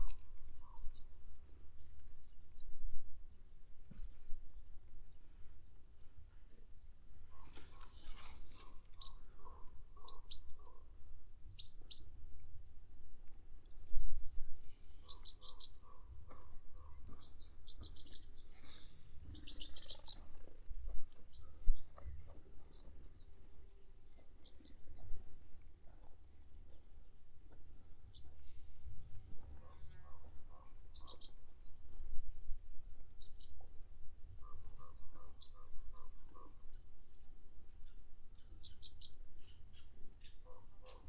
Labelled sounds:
Chinese Beautiful Rosefinch (Carpodacus davidianus)
- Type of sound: call
- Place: Dalanjargalan, Dornogovi, Mongolia
- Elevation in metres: 1200
- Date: 2023-05-23 19:13